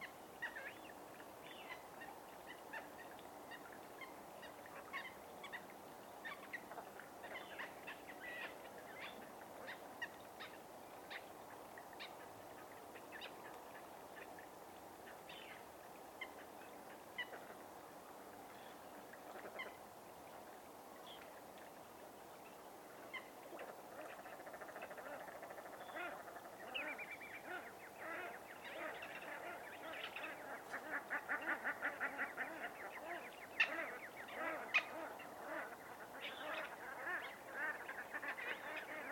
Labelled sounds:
Black-tailed Godwit (Limosa limosa)
- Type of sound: call